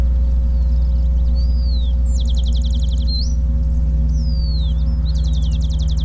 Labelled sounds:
Curve-billed Tinamou (Nothoprocta curvirostris)
- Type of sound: song
- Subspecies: curvirostris
- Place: San Antonio de Pichincha (Carrtero a Perucho), Metropolitan District of Quito, Pichincha, Ecuador
- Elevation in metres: 2100
- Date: 2023-05-12 07:43